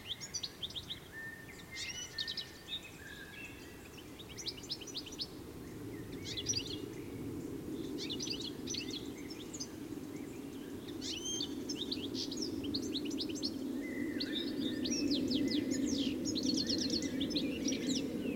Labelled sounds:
European Goldfinch (Carduelis carduelis)
- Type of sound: song